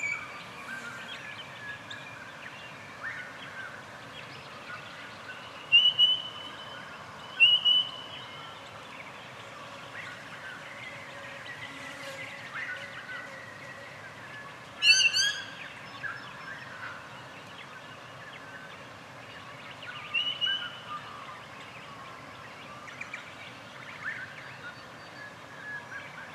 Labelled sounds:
Noisy Miner (Manorina melanocephala)
- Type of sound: dawn song